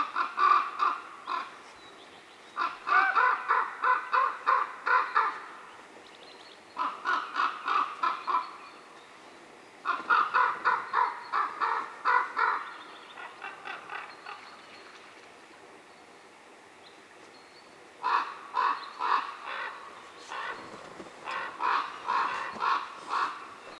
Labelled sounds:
Northern Raven (Corvus corax)